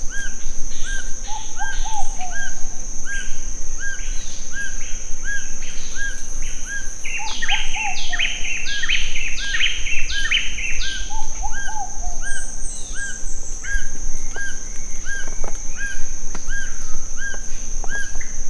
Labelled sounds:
Black Bushbird (Neoctantes niger)
- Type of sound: song
- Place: Matraca trail, Inirida, Guainia, Colombia
- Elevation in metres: 100
- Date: 2018-11-12 07:41
- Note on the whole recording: A section of the recording at about 0:29 was cut out to upload on its own (Screaming Piha song)